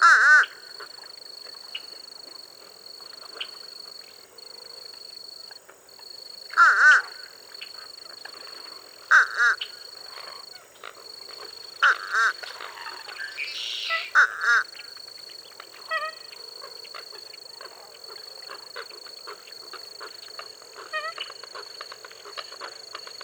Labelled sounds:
Fish Crow (Corvus ossifragus)
- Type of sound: call